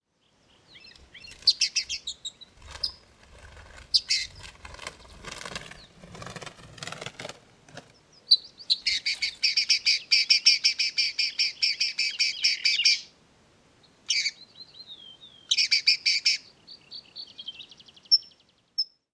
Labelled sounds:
Ortolan Bunting (Emberiza hortulana)
- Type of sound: alarm call, call
- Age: adult
- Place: Hössjö, Umeå, Västerbottens län, Sweden
- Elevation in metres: 80
- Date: 2020-05-22 19:00
- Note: (Agressive?) intercations between two birds at breeding locality. Several birds present at site. Captured during unattended diurnal recording session